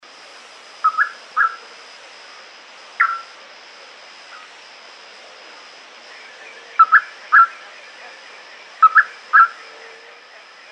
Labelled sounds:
Band-tailed Nighthawk (Nyctiprogne leucopyga)
- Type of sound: song
- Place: Rio Araguaia, Parque Estadual do Cantão, Pium, Tocantins, Brazil
- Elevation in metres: 165
- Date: 1999-08-28 18:25
- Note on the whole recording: DCB 267-16B